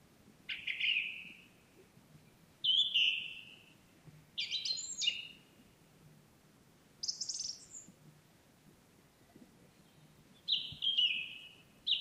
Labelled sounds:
Song Thrush (Turdus philomelos)
- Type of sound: song